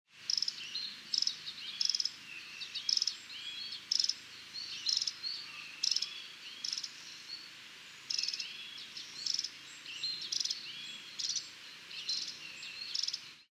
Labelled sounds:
Rufous-breasted Accentor (Prunella strophiata)
- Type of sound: call
- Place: Dongxia forest reserve, NE of Xining, Qinghai, China
- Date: 2019-07-05 12:00